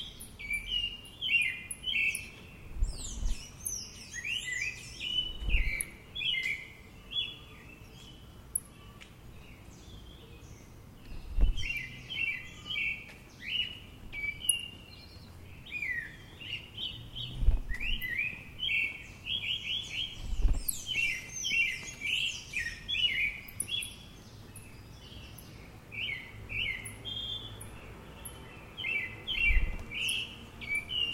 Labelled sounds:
Black-billed Thrush (Turdus ignobilis)
- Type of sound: dawn song